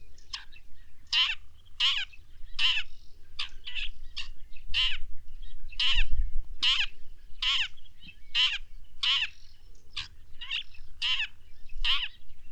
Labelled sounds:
Isabelline Shrike (Lanius isabellinus)
- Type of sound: call, flight call
- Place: Lamaiin Hiid, Saixan-Ovoo, Dundgovi, Mongolia
- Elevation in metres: 1300
- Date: 2023-05-29 05:33
- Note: Probably some kind of calls / alarm calls ?